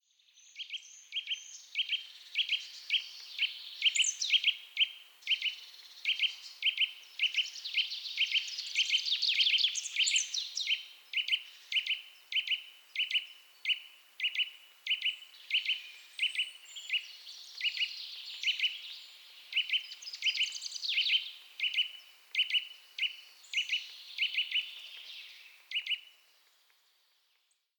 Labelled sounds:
Eurasian Nuthatch (Sitta europaea)
- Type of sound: call
- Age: adult
- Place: Chêne des Hindrés, Paimpont, France
- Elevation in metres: 140
- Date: 2023-03-27 11:56